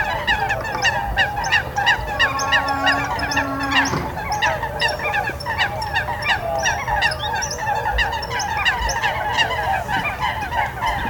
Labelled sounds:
Whooper Swan (Cygnus cygnus)
- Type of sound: call